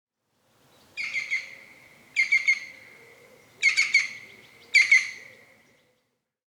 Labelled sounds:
European Green Woodpecker (Picus viridis)
- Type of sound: flight call
- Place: L'âne qui vole (near Cordes-sur-Ciel), Tarn, Occitanie, France
- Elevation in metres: 180
- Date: 2022-09-18 09:20